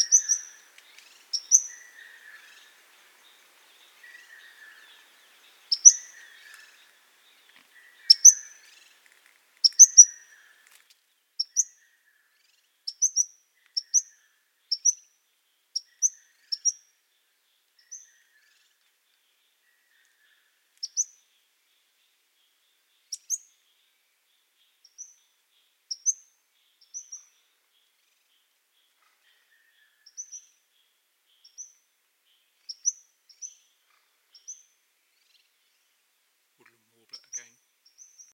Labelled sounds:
Yellow-throated Woodland Warbler (Phylloscopus ruficapilla)
- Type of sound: song